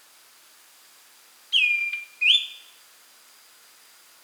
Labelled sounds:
Greenish Schiffornis (Schiffornis virescens)
- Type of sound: subsong
- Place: Parque Estadual da Serra da Cantareira, Guarulhos, São Paulo, Brazil
- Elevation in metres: 890
- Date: 1994-09-04 08:10